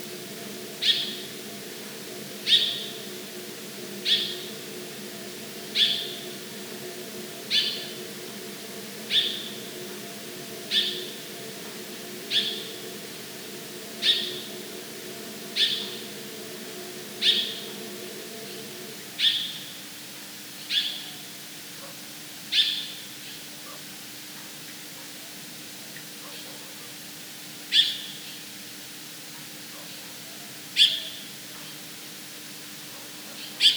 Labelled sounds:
Austral Thrush (Turdus falcklandii)